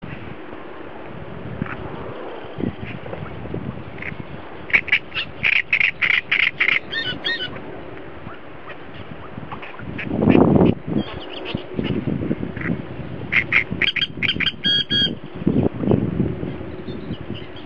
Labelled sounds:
Great Reed Warbler (Acrocephalus arundinaceus)
- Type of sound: song
- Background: Anas crecca (female)
- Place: Poretskiy rayon, Chuvashia, Russian Federation
- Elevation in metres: 80
- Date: 2007-06-17 08:00